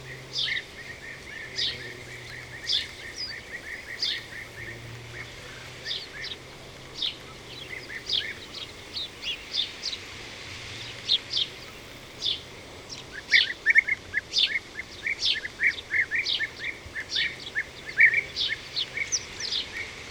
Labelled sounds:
European Bee-eater (Merops apiaster)
- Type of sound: call, flight call
- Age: adult
- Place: Goudelancourt-lès-Pierrepont, Aisne, Hauts-de-France, France
- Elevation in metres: 100
- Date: 2020-07-08 14:00